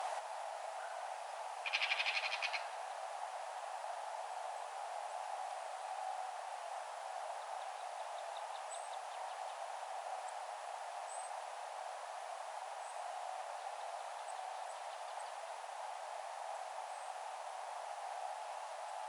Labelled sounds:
Eurasian Magpie (Pica pica)
- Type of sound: call
- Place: Siebentischwald, Augsburg, Bavarian Swabia, Bavaria(negra I), Germany
- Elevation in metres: 500
- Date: 2016-01-19 09:30